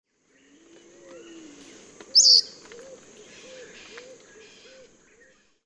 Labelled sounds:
Cardinal Myzomela (Myzomela cardinalis)
- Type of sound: call
- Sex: male
- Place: Upolu, Lake Lanoto'o, Western Samoa
- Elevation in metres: 650
- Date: 2012-07-06 08:05
- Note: Male bird foraging in top strata of a floweing tree